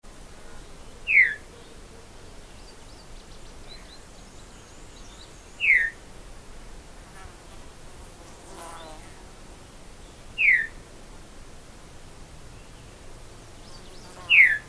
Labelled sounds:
Veery (Catharus fuscescens)
- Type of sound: call
- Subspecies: fuscescens
- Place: Cherohala Skyway, Hooper Bald, Nantahala National Forest, North Carolina, United States
- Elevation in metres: 1649
- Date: 2011-05-29